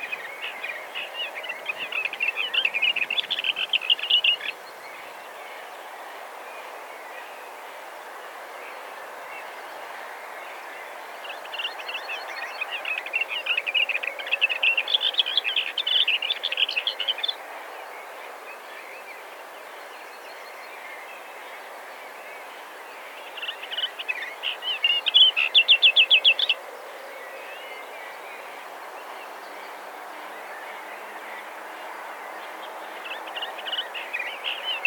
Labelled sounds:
Booted Warbler (Iduna caligata)
- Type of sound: song